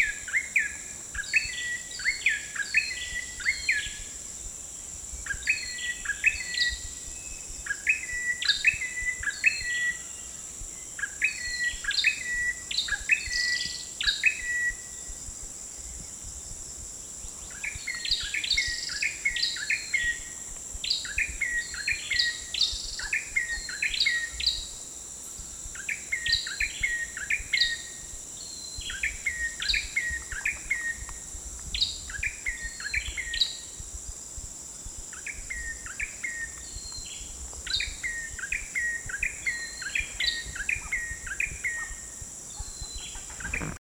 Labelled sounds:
Rufous-tailed Tailorbird (Orthotomus sericeus)
- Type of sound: song